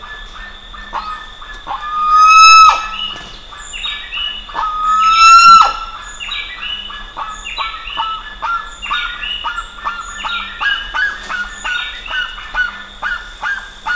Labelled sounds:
Cauca Guan (Penelope perspicax)
- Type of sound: call, song
- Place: Otun Quimbaya, Colombia
- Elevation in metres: 2000
- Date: 2016-01-31 06:30